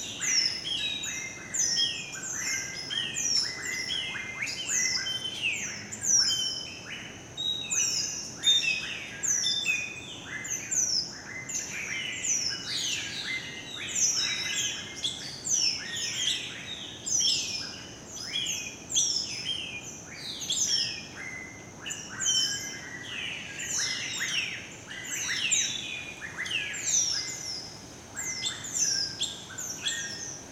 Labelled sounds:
Melodious Blackbird (Dives dives)
- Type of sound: call